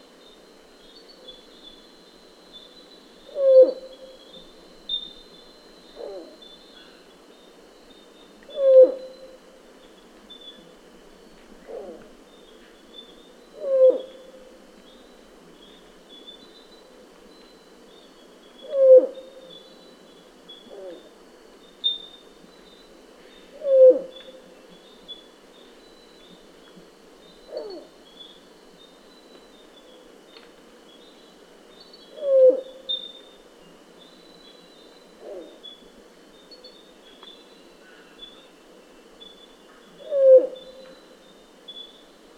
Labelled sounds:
Zigzag Heron (Zebrilus undulatus)
- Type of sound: song